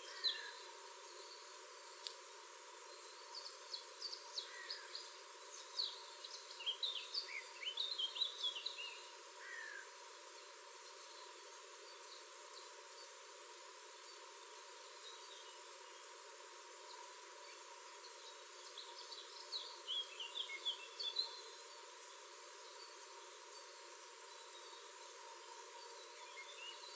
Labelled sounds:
Eurasian Blackcap (Sylvia atricapilla)
- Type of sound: song